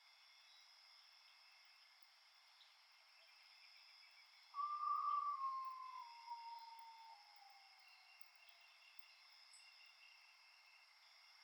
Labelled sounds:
Common Potoo (Nyctibius griseus)
- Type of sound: song
- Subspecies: panamensis
- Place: Mindo (near San Carlos), Cantón San Miguel de Los Bancos, Pichincha, Ecuador
- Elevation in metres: 1400
- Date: 2023-08-19 18:30
- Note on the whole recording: two ind. counter-singing